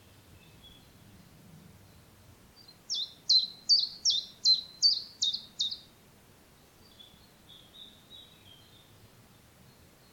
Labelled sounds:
Common Chiffchaff (Phylloscopus collybita)
- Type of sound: song
- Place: Gmina Stary Sącz (near Przysietnica), Nowy Sącz County, Lesser Poland Voivodeship, Poland
- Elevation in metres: 600
- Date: 2022-04-30 07:00